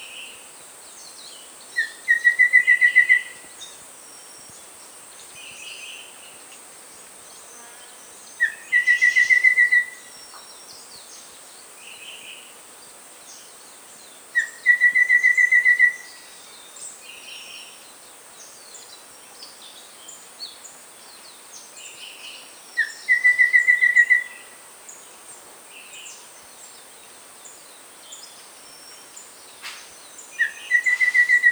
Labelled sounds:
Golden Babbler (Cyanoderma chrysaeum)
- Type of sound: song
- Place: Doi Lang, near Upper Army Checkpoint, Thailand
- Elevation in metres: 2000
- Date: 2014-02-26 14:15
- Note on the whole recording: One in bamboo next to road, on western ridge on Burmese border